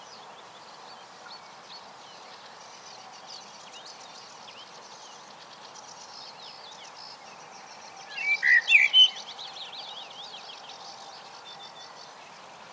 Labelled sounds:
Common Blackbird (Turdus merula)
- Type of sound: song